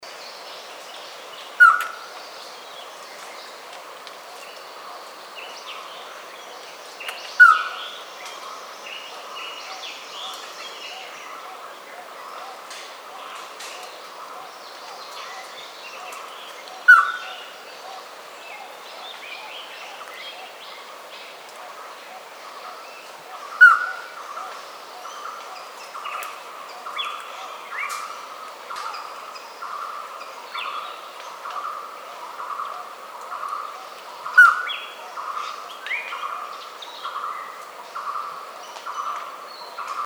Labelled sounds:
Blue-rumped Pitta (Hydrornis soror)
- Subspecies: soror